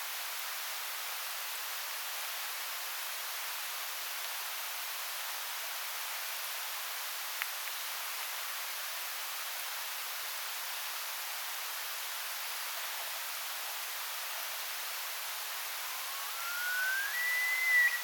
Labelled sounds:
Himalayan Snowcock (Tetraogallus himalayensis)
- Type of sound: call